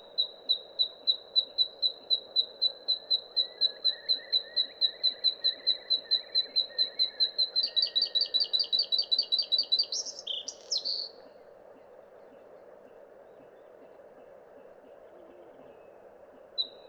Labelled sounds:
Bluethroat (Luscinia svecica)
- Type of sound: song